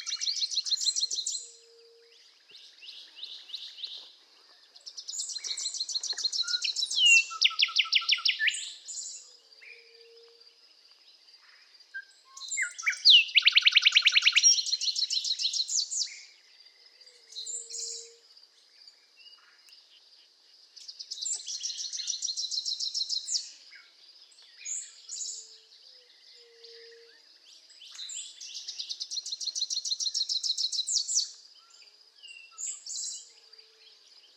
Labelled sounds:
Rufous-capped Warbler (Basileuterus rufifrons)
- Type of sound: song